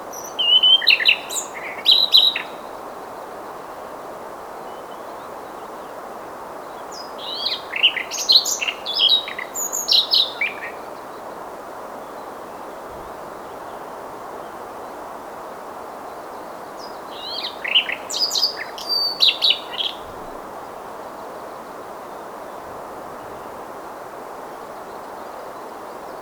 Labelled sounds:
Siberian Rubythroat (Calliope calliope)
- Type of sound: song